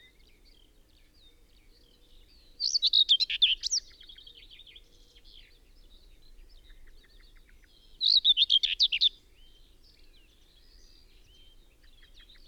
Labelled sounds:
Common Whitethroat (Curruca communis)
- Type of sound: song
- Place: Ryedale District (near Helperthorpe), North Yorkshire, England, United Kingdom
- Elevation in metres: 80
- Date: 2014-06-22 05:26